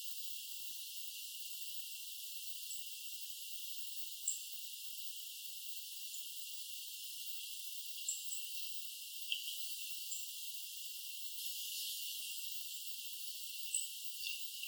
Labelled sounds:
Song Thrush (Turdus philomelos)
- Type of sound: call